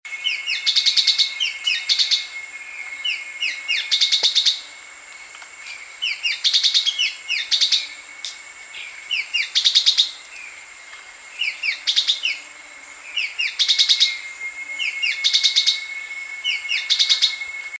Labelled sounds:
Grey Antwren (Myrmotherula menetriesii)
- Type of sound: call
- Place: Junglaven Lodge, Amazonas, Venezuela
- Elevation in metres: 120
- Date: 2009-03-09